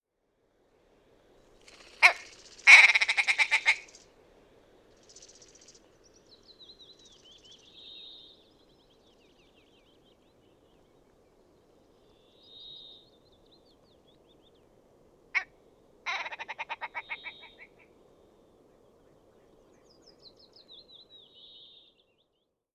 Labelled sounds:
Willow Ptarmigan (Lagopus lagopus)
- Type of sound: call
- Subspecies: lagopus
- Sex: male
- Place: Husvålen, Storsjö, Härjedalen, Sweden
- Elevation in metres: 850
- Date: 2021-05-29 06:55
- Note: Recorded: General observations: At the mountain tree-line. Mountain birches grow on a slope. Ptarmigan sits on the top of a broken birch stem, calls while lifting off, calls again when landing 30 metres away. Temperature: 2°C/35.6°F. Northerly wind, light breeze. Patches of snow. Other distinguishable species: Sound classification and rendering: Svensson, Mullarney and Zetterström, 2009, Collins Bird Guide, Second Edition, HarperCollinsPublishers. Recording equipment: Dodotronic Hi-sound Stereo AOL Parabolic Microphone, Sony PCM-A10 Recorder